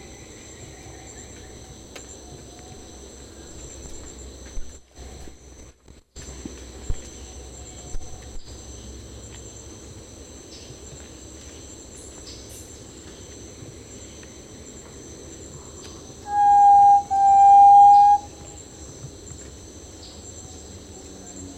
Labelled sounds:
Slaty-breasted Tinamou (Crypturellus boucardi)
- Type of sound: song